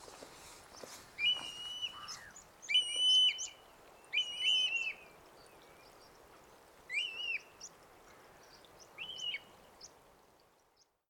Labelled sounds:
Grey Plover (Pluvialis squatarola)
- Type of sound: call
- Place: La Faute-sur-Mer, Vendée, Pays de la Loire, France
- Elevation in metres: 0
- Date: 2021-10-28 18:30